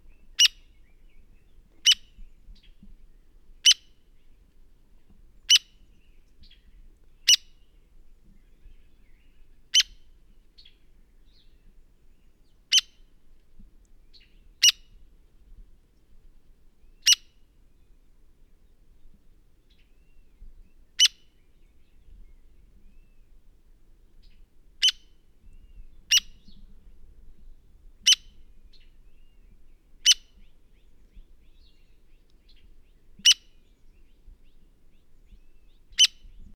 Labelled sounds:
Arizona Woodpecker (Leuconotopicus arizonae)
- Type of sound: call